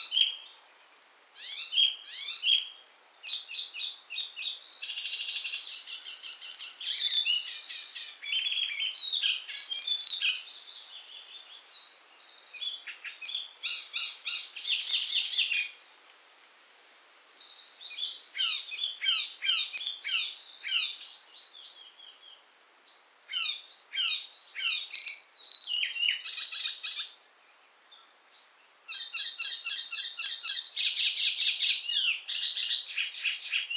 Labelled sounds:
Icterine Warbler (Hippolais icterina)